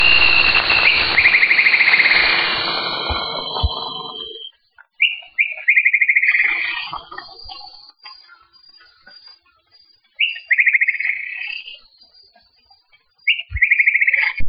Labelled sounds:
Brown-rumped Foliage-gleaner (Automolus melanopezus)
- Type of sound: song
- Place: Kapawi Lodge, 170km SE Puyo, Pastaza Province, Ecuador
- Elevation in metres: 260
- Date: 2001-04-08 08:00
- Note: mid canopy